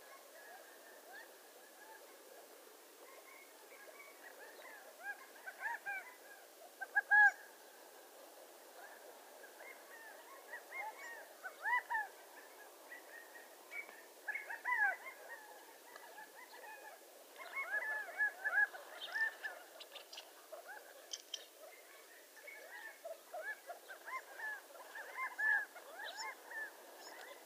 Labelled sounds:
California Quail (Callipepla californica)